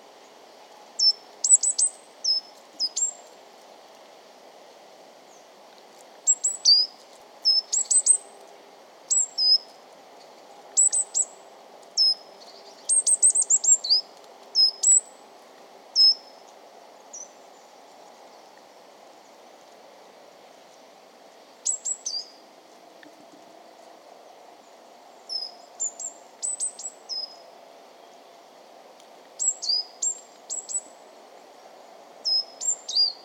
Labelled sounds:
Coal Tit (Periparus ater)